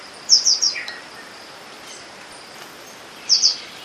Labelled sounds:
Streak-capped Antwren (Terenura maculata)
- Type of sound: song
- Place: Antonina, Parana Pousada Vila Flor Sede Orninthos, Brazil
- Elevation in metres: 70
- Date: 2019-04-18 8:55